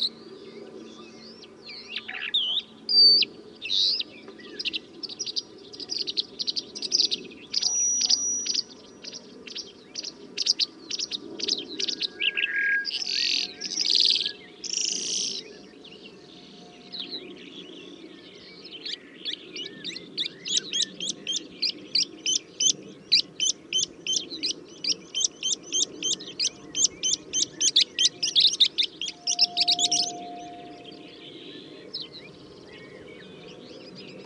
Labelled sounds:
Calandra Lark (Melanocorypha calandra)
- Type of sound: song